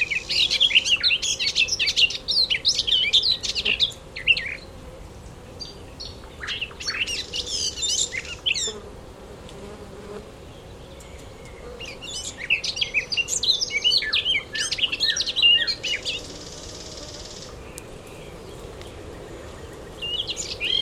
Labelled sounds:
Garden Warbler (Sylvia borin)
- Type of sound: song